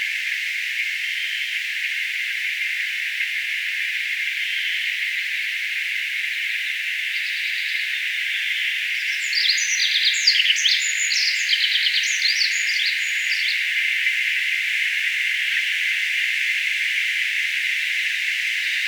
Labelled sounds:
Olive-backed Pipit (Anthus hodgsoni)
- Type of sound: song